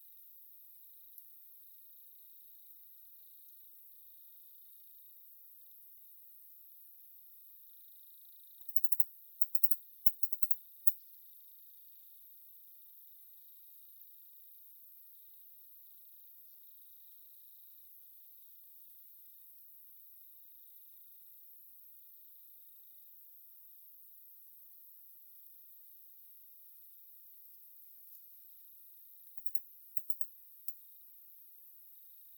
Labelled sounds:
Alpine Saw Bush-cricket (Barbitistes obtusus)